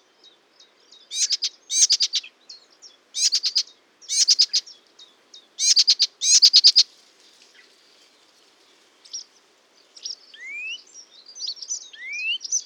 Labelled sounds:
Icterine Warbler (Hippolais icterina)
- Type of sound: song